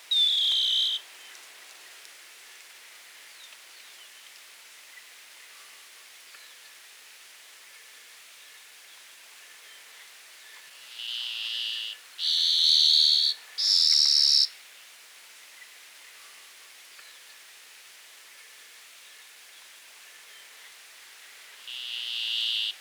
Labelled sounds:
Plain-colored Seedeater (Catamenia inornata)
- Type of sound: song